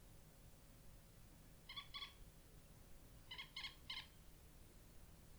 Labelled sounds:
Common Moorhen (Gallinula chloropus)
- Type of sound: nocturnal flight call
- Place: Great Britain (near Ulverston), Cumbria, England, United Kingdom
- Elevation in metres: 20
- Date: 2020-05-03 00:36
- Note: Repeated kek call